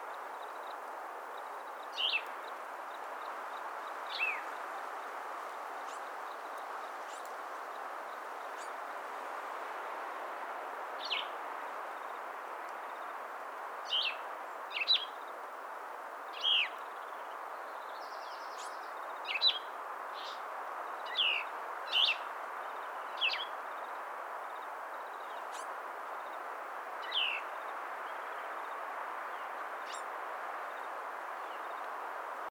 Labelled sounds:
Plumbeous Vireo (Vireo plumbeus)
- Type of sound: song